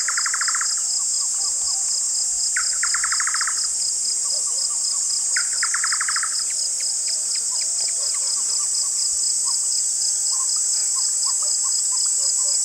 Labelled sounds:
Madagascar Nightjar (Caprimulgus madagascariensis)
- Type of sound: song